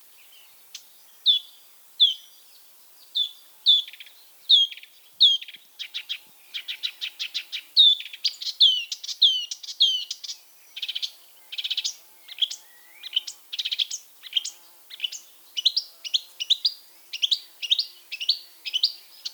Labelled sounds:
Marsh Warbler (Acrocephalus palustris)